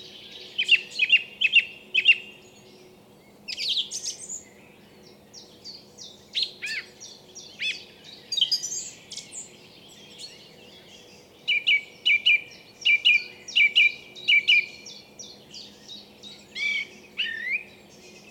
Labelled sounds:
Song Thrush (Turdus philomelos)
- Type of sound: song